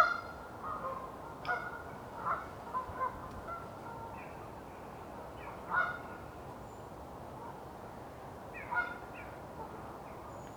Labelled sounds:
Canada Goose (Branta canadensis)
- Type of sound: call